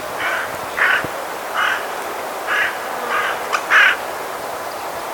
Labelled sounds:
Carrion Crow (Corvus corone)
- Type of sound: call
- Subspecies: orientalis
- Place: Sumiin Khooloï, Khalkhgol, Dornod, Mongolia
- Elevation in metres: 900
- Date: 2019-07-20 09:30